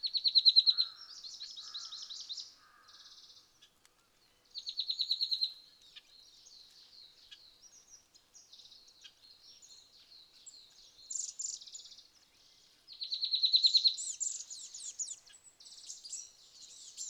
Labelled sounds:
White-tailed Nuthatch (Sitta himalayensis)
- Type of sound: call